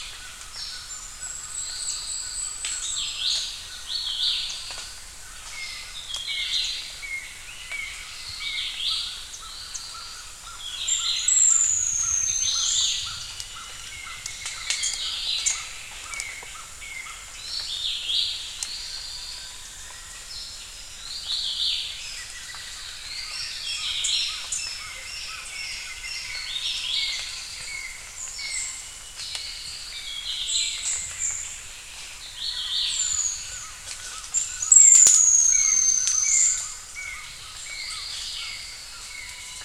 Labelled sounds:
Sclater's Antwren (Myrmotherula sclateri)
- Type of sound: song
- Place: Rio Cristalino Jungle Lodge, Mato Grosso, Brazil
- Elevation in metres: 200
- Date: 2005-07-26 09:00